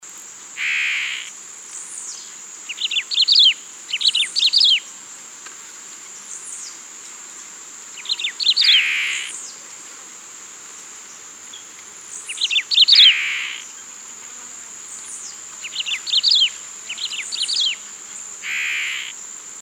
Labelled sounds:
Rufous-winged Antshrike (Thamnophilus torquatus)
- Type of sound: call
- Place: Guaraí, Tocantins, Brazil
- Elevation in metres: 260
- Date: 2002-02-05 10:37
- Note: Cerrado. This is Call A in our DVD-ROM 'Birds of Brazil.'